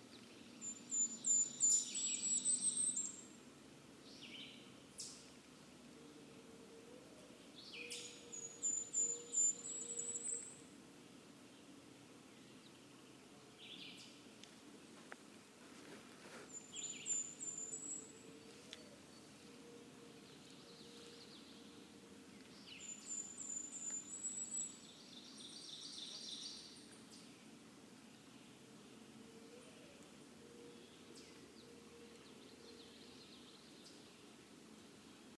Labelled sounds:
Blackburnian Warbler (Setophaga fusca)
- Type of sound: song
- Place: Danby (near Spencer), Tompkins County, New York, United States
- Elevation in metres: 460
- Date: 2020-06-05 07:30
- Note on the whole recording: Eastern Towhee was singing a slightly different song